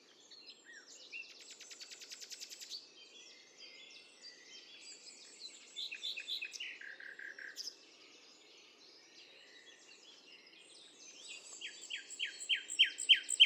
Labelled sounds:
Common Nightingale (Luscinia megarhynchos)
- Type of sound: song
- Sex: male
- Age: adult
- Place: Chelmsford (near Danbury), Essex, England, United Kingdom
- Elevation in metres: 60
- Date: 2022-04-18 06:30
- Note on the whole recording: The bird was in a a group of medium tall trees in an area of woodland and scrub